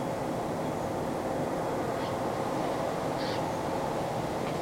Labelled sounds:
Common Snipe (Gallinago gallinago)
- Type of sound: call, flight call, nocturnal flight call
- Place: Villeneuve-d'Ascq, Nord, Hauts-de-France, France
- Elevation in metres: 40
- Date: 2018-10-29 04:50